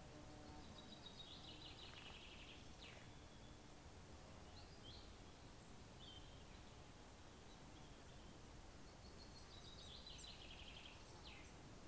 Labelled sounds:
Common Chaffinch (Fringilla coelebs)
- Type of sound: song